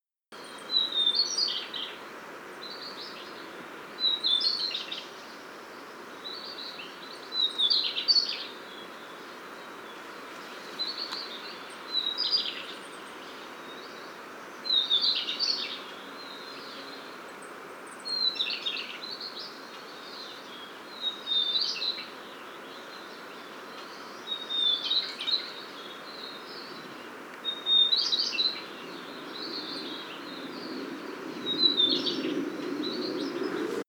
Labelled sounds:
Taiwan Shortwing (Brachypteryx goodfellowi)
- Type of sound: song